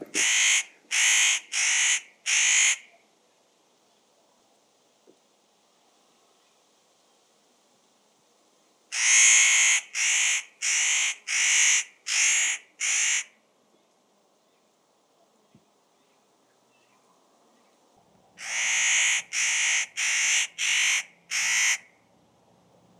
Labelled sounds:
Spotted Nutcracker (Nucifraga caryocatactes)
- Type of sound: call
- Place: Umeå stad, Västerbottens län, Sweden
- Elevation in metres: 10
- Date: 2017-07-23 08:30